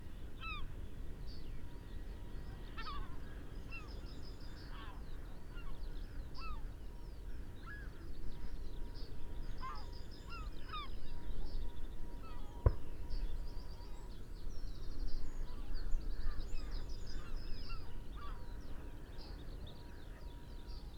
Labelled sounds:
European Herring Gull (Larus argentatus)
- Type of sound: call, flight call
- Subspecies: argenteus
- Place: Ryedale District (near Helperthorpe), North Yorkshire, England, United Kingdom
- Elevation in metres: 90
- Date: 2021-03-24 07:59